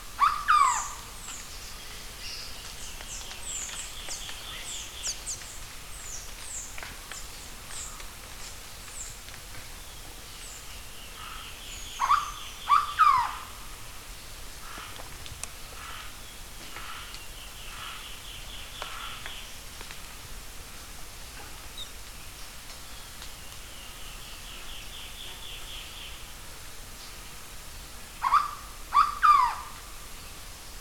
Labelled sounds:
Hooded Berryeater (Carpornis cucullata)
- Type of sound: song